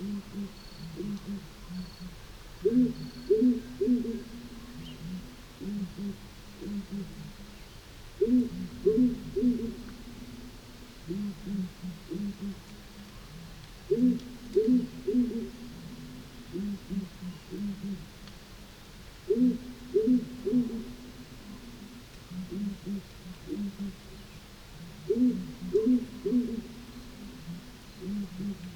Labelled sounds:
Southern Ground Hornbill (Bucorvus leadbeateri)
- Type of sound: song